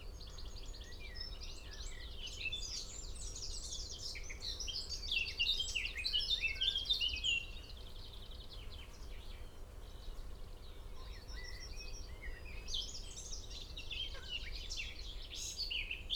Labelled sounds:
Eurasian Blackcap (Sylvia atricapilla)
- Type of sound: song